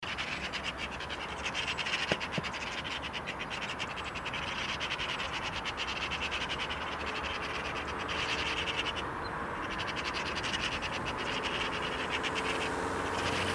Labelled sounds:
Eurasian Magpie (Pica pica)
- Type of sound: call
- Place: Arnhem, Arnhem, Gelderland, Netherlands
- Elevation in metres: 10
- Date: 2014-10-31 10:00
- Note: a group of Magpies argueing/fighting with eachother